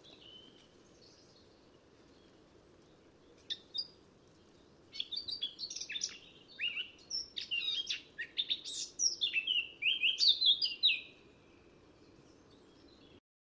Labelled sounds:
Eurasian Blackcap (Sylvia atricapilla)
- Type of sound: song